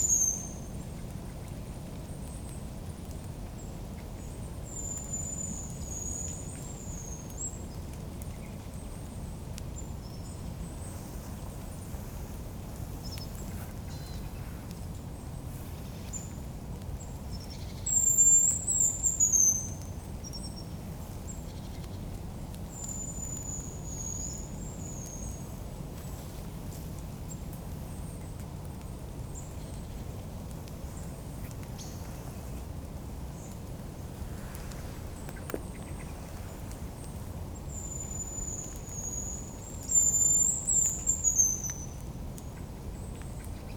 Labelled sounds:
Hazel Grouse (Tetrastes bonasia)
- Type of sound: call